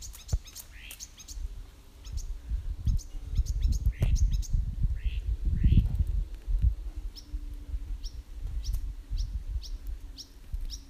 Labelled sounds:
Marsh Warbler (Acrocephalus palustris)
- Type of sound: song